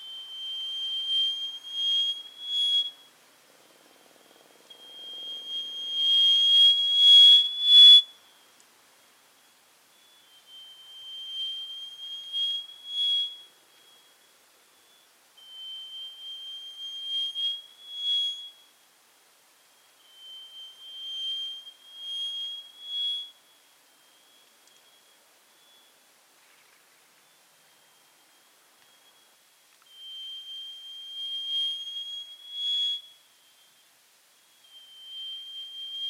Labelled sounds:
Black-and-gold Cotinga (Lipaugus ater)
- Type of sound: song